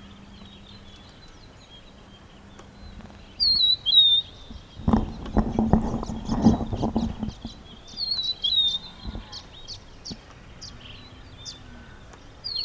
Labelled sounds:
Rufous-naped Lark (Mirafra africana)
- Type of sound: call